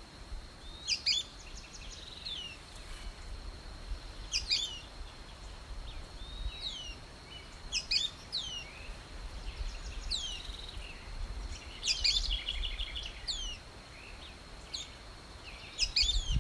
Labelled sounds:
Sooty-fronted Spinetail (Synallaxis frontalis)
- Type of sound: song